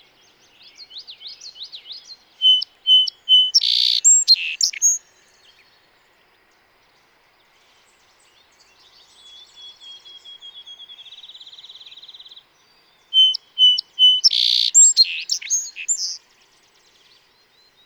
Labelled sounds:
Song Sparrow (Melospiza melodia)
- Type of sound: song